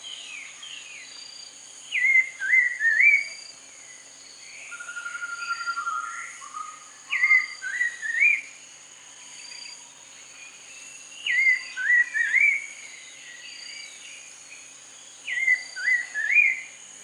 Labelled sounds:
Abbott's Babbler (Malacocincla abbotti)
- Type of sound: song